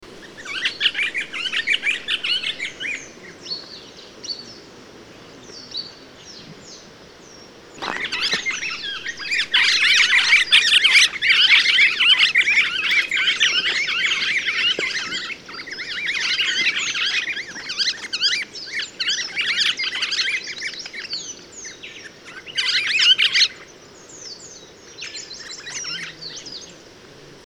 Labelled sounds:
Australian Ringneck (Barnardius zonarius)
- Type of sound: call
- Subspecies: barnardi
- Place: near Deniliquin, Australia
- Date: 2011-12-19 18:45